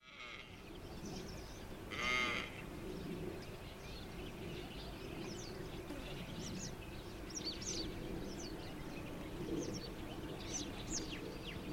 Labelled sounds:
Glossy Ibis (Plegadis falcinellus)
- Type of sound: call
- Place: Al Mafraq Water Treatment Plant (near Abu Dhabi), Abu Dhabi, United Arab Emirates
- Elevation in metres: 30
- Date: 2018-11-10 11:00
- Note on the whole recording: One of 4 birds on a settling pond. Flew up onto wall and then called a number of times, before flying back down onto sludge